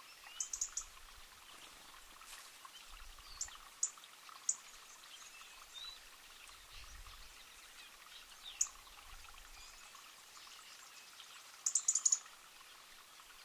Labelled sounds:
European Robin (Erithacus rubecula)
- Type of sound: call